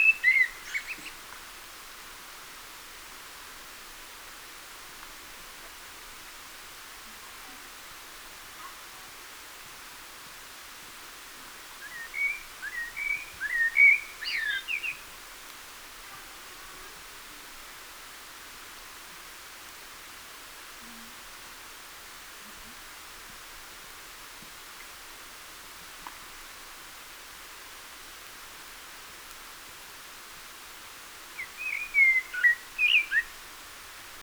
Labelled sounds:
Common Blackbird (Turdus merula)
- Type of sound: song